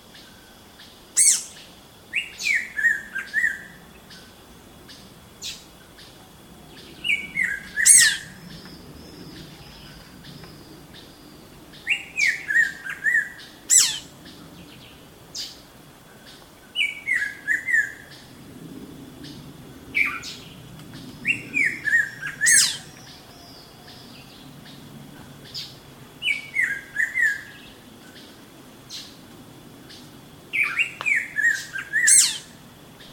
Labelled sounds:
Black-throated Grosbeak (Saltator fuliginosus)